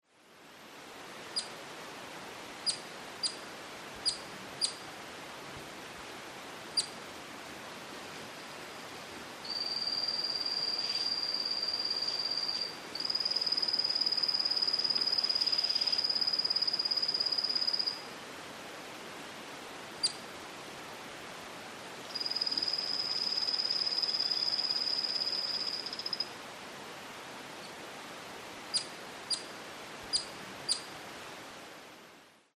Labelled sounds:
Long-billed Starthroat (Heliomaster longirostris)
- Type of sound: call
- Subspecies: albicrissa
- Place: Reserva Natural La Ceiba (Zapotillo - Loja) Cabeza de Toro, Ecuador
- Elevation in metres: 460
- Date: 2014-10-03 07:00
- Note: In the middle of the record is possible listen a frog: Epipedobates anthonyi